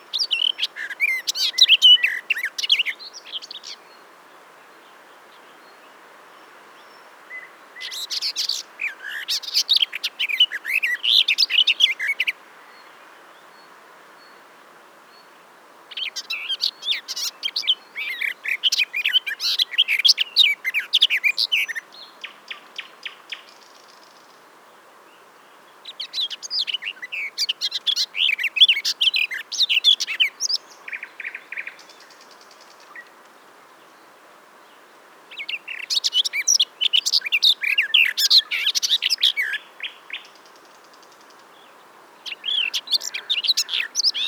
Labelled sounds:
Garden Warbler (Sylvia borin)
- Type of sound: song